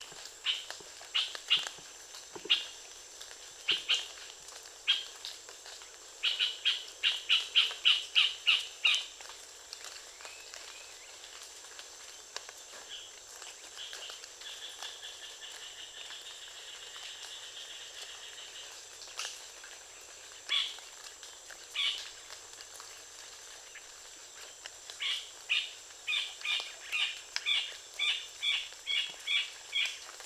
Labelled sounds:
Veracruz Wren (Campylorhynchus rufinucha)
- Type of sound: call
- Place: Anton Lizzardo, Alvarado, Veracruz, Mexico
- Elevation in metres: 40
- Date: 2020-08-26 08:30